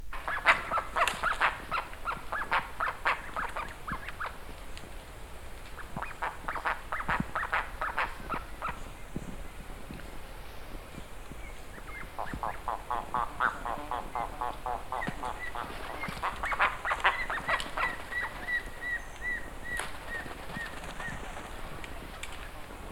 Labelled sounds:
Andean Guan (Penelope montagnii)
- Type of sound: call
- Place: Guaramacal NP, Trujillo, Venezuela
- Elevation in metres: 1600
- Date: 1997-12-29 17:30
- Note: ID certainty 100%. (Archiv. tape 62 side B track 37 seq. A)